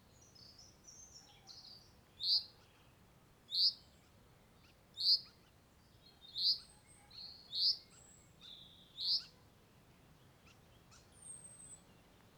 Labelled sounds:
Common Chaffinch (Fringilla coelebs)
- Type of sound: call